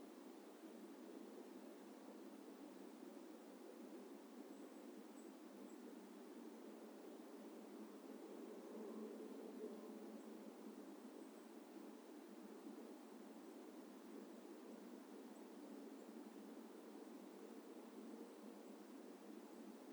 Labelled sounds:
Goldcrest (Regulus regulus)
- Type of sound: call